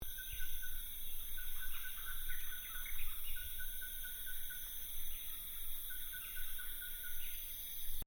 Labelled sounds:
Yellow-throated Tinkerbird (Pogoniulus subsulphureus)
- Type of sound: song
- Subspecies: flavimentum
- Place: Site S8, Wele-Nzas, Equatorial Guinea
- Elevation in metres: 550
- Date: 2014-12-17 09:30
- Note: Consistent hooting. Given from canopy of mature secondary forest; bird was not seen